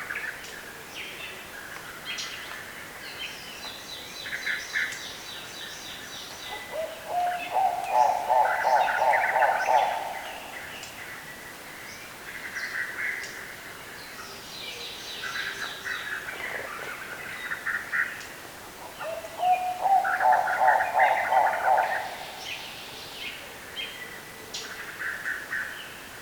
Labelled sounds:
Livingstone's Turaco (Tauraco livingstonii)
- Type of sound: song